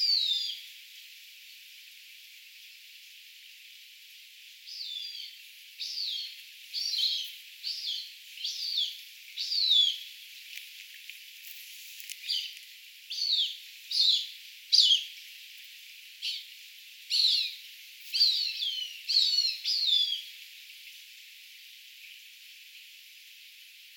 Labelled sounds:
Cooper's Hawk (Accipiter cooperii)
- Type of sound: call